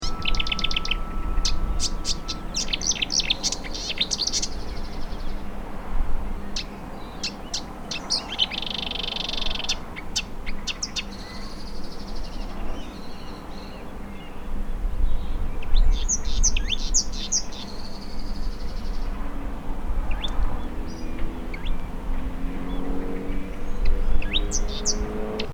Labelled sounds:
Marsh Warbler (Acrocephalus palustris)
- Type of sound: song
- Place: East Lindsey District (near Dalderby), Lincolnshire, England, United Kingdom
- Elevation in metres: 20
- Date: 2014-05-21 21:00
- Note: bird singing intermittently; Pied Wagtail present in same spot; Exact location of recording has not been entered as potential rare breeding bird but in same river valley